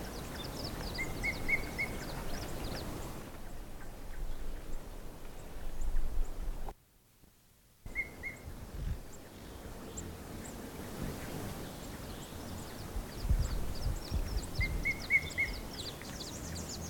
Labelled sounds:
Smoky Bush Tyrant (Myiotheretes fumigatus)